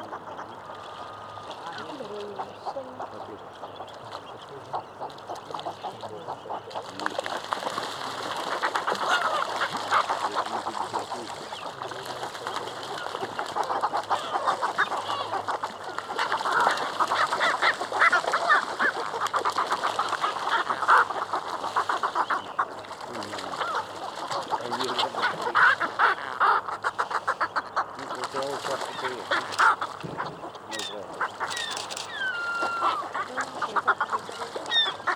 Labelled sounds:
Northern Fulmar (Fulmarus glacialis)